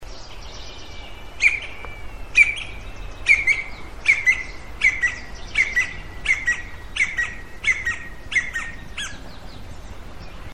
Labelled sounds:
Great Rufous Woodcreeper (Xiphocolaptes major)
- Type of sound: song
- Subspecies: major
- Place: Salta: Vaqueros 1290 m, Argentina
- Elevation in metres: 1290
- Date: 2022-11-09 09:08